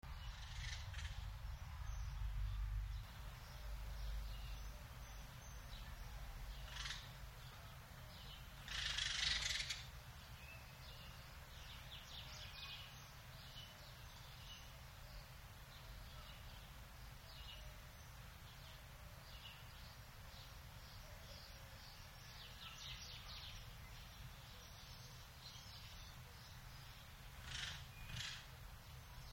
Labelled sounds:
House Sparrow (Passer domesticus)
- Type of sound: flight call
- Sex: female
- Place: oualidia, el jadida, marruecos, Morocco
- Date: 2017-06-21